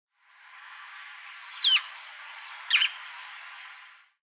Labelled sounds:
Roseate Tern (Sterna dougallii)
- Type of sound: flight call
- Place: Marathon, Monroe, Florida, United States
- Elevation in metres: 0
- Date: 2013-06-12 09:42